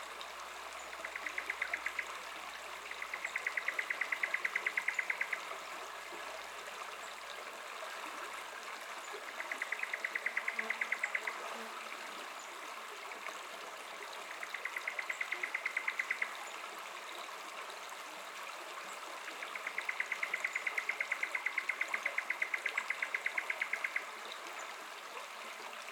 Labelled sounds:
Lewin's Honeyeater (Meliphaga lewinii)
- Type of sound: call